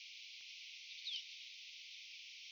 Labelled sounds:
Common Reed Bunting (Emberiza schoeniclus)
- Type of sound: flight call
- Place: Vijfhoek Diemen, Netherlands
- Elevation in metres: 0
- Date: 2019-10-27 08:40